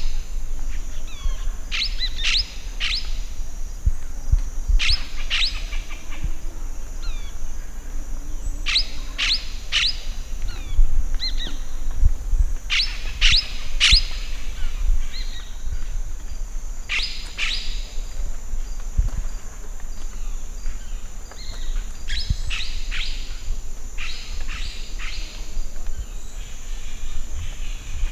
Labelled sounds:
Dusky-chested Flycatcher (Myiozetetes luteiventris)